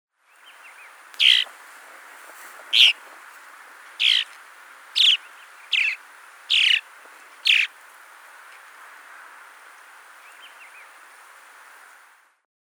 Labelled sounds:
Grey-breasted Martin (Progne chalybea)
- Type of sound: call
- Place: Aripo Livestock Station, Trinidad & Tobago
- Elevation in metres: 50
- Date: 2019-02-20 09:30
- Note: Natural vocalizations from a perched bird on a wire over pastureland